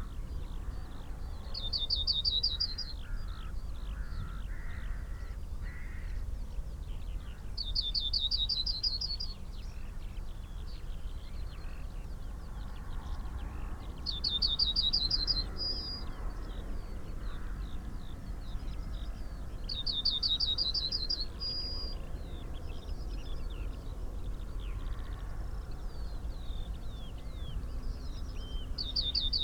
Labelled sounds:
Yellowhammer (Emberiza citrinella)